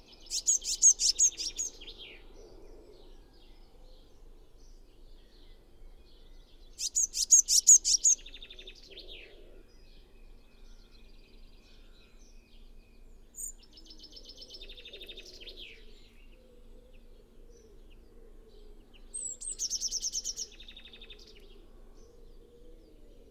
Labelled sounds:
Eurasian Blue Tit (Cyanistes caeruleus)
- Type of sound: call